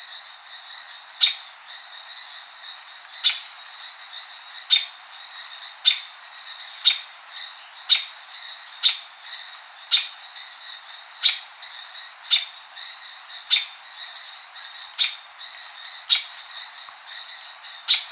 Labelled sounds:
Pale-legged Hornero (Furnarius leucopus)
- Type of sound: call